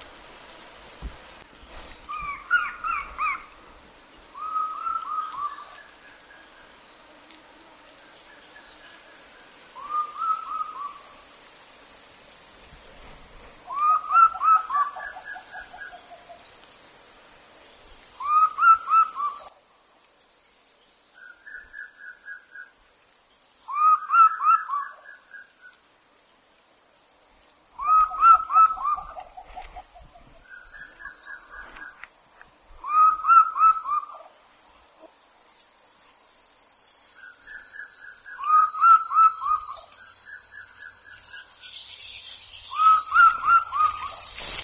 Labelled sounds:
Coquerel's Coua (Coua coquereli)
- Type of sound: song